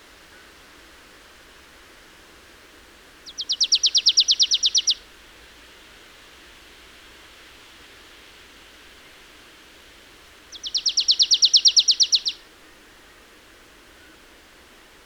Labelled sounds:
Marsh Tit (Poecile palustris)
- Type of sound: song